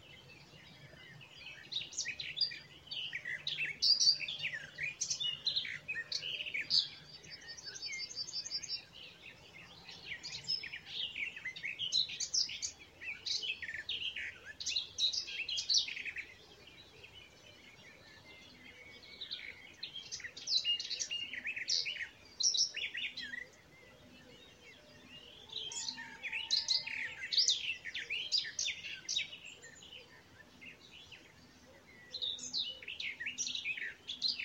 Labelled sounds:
Garden Warbler (Sylvia borin)
- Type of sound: song